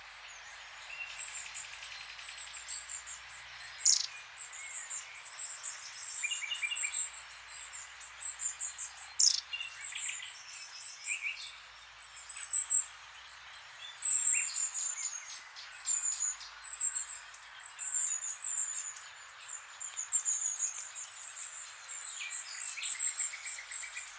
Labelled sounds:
Long-tailed Tit (Aegithalos caudatus)
- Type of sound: call
- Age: adult, juvenile
- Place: Arrondissement de Grenoble (near Jarrie), Isère, Auvergne-Rhône-Alpes, France
- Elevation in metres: 380
- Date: 2022-05-03 08:00